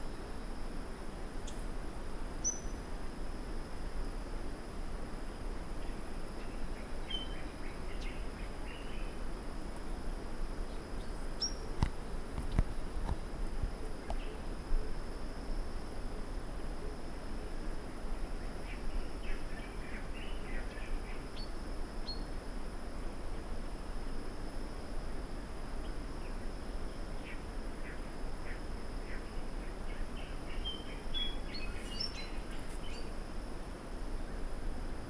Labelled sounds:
Sharpe's Starling (Poeoptera sharpii)
- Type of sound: call, song
- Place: Rwenzori Mountains, Western Region, Uganda
- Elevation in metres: 2000
- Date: 2023-06-30 16:00